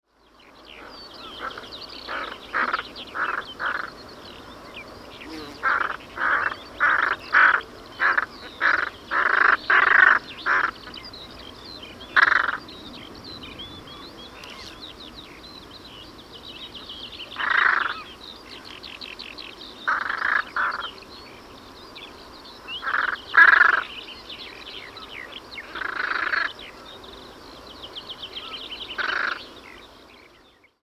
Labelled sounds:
Carrion Crow (Corvus corone)
- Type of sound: alarm call
- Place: Östhammar, Uppsala län, Sweden
- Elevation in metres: 10
- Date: 2017-04-30 13:00